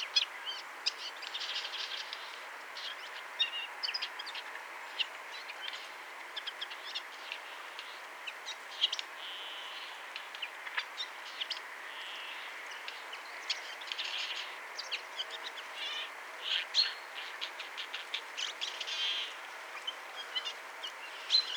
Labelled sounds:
Eurasian Jay (Garrulus glandarius)